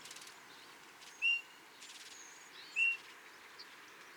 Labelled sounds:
Eurasian Bullfinch (Pyrrhula pyrrhula)
- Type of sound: flight call
- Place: Pape, Rucavas pagasts, Latvia
- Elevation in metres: 0
- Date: 2005-10-19 08:06